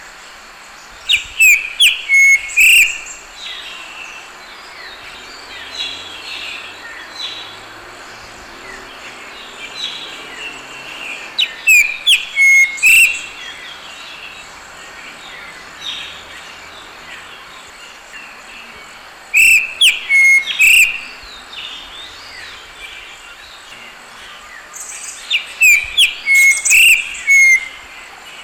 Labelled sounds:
White-bellied Drongo (Dicrurus caerulescens)
- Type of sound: song
- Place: Kudawa town, Ratnapura, Sabaragamuwa Province, Sri Lanka
- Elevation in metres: 300
- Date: 2007-03-09 06:30
- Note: One in big tree opposite Blue Magpie Lodge